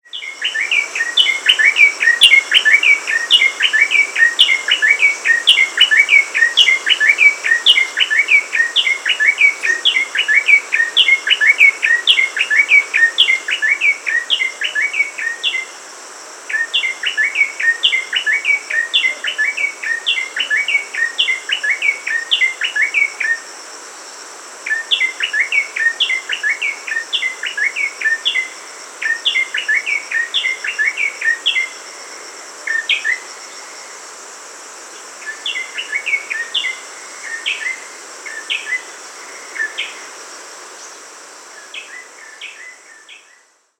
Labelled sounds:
Rufous-tailed Tailorbird (Orthotomus sericeus)
- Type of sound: song
- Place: Poring Hot Springs, Sabah, Borneo, Malaysia
- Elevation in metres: 460
- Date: 2014-01-08 08:27